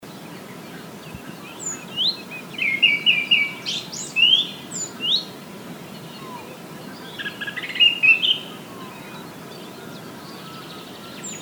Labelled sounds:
Song Thrush (Turdus philomelos)
- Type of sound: song
- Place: Hallands Väderö, Sweden
- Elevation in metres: 5
- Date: 2023-05-15 05:42